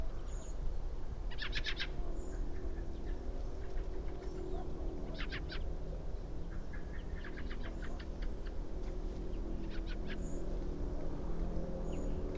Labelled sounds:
Fieldfare (Turdus pilaris)
- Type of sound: call
- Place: Longford, Longford, County Longford, Ireland
- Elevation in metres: 50
- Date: 2021-11-23 11:00